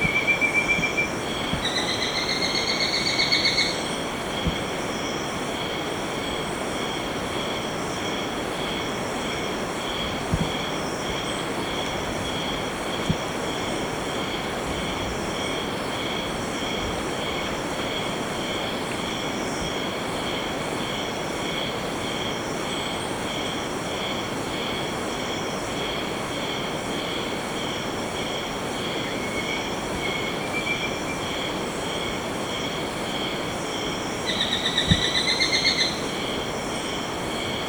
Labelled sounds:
Vinous-breasted Sparrowhawk (Accipiter rhodogaster)
- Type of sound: call